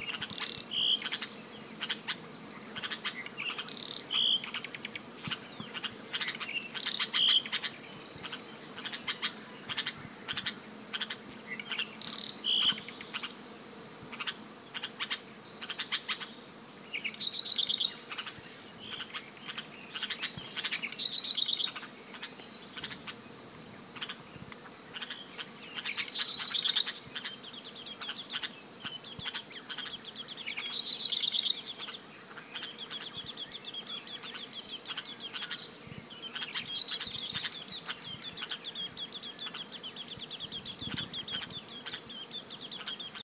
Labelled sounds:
Red-vented Bulbul (Pycnonotus cafer)